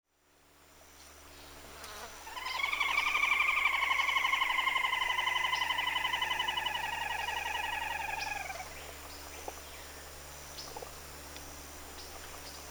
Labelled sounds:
Black-banded Crake (Laterallus fasciatus)
- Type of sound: canto
- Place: Posto Equador, Brazil
- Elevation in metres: 150
- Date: 2018-07-25 14:40